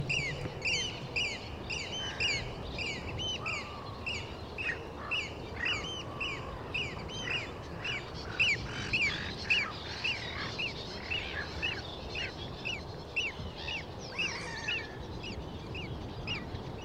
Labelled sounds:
Eurasian Oystercatcher (Haematopus ostralegus)
- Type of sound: flight call
- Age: adult
- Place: Ireland, Wicklow, County Wicklow
- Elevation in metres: 0
- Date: 2020-07-12 08:00
- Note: slow flight, perhaps display flight at breeding site coastal site with surf sounds, ls100, dodotronic